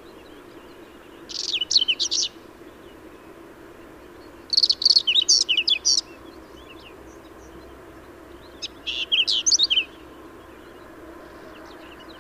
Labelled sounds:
Whinchat (Saxicola rubetra)
- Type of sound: song